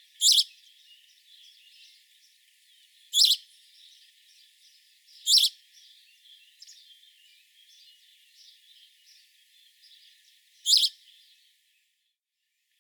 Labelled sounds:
House Sparrow (Passer domesticus)